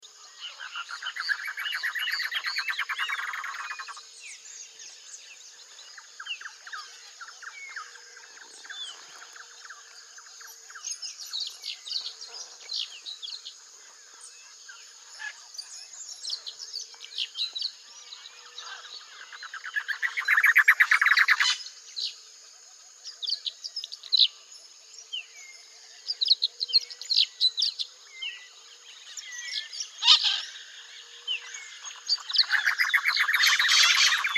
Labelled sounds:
Chotoy Spinetail (Schoeniophylax phryganophilus)
- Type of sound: call, duet, song
- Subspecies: phryganophilus
- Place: Laney Rickman Nature Reserve, Beni Department, Bolivia
- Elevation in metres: 150
- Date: 2021-11-09 06:39